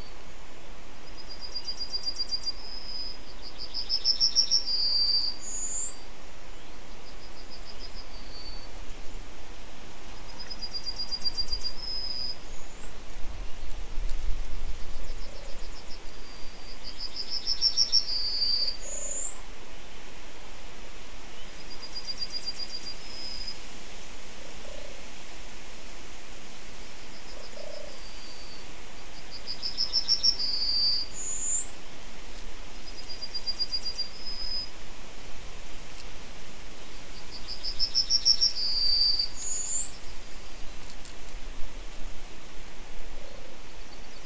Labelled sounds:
Yellowhammer (Emberiza citrinella)
- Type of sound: song